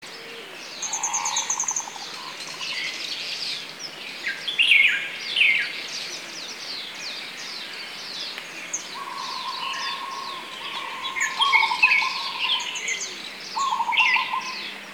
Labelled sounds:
Zebra Dove (Geopelia striata)
- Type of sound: call, song
- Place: Curepipe, Plaines Wilhems, Mauritius
- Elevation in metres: 600
- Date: 2014-11-18 08:30